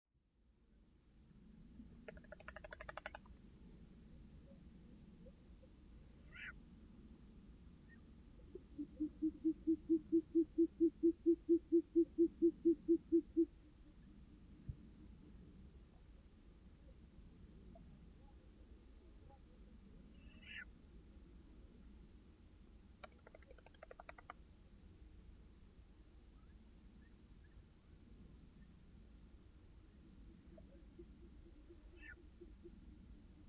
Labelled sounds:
Short-eared Owl (Asio flammeus)
- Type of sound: call, song, wing clapping
- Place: Tadten, Neusiedl am See, Burgenland, Austria
- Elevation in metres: 110
- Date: 2019-03-22 19:30
- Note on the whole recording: The song is heard twice with a long interval. Wing clapping and calls can be heard "on the side"